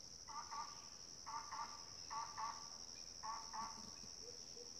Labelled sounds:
Turquoise-browed Motmot (Eumomota superciliosa)
- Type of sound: call
- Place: Parque Eco-Arqueológico Los Naranjos, Santa Cruz de Yojoa, Cortés, Honduras
- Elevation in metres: 650
- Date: 2015-08-09 08:30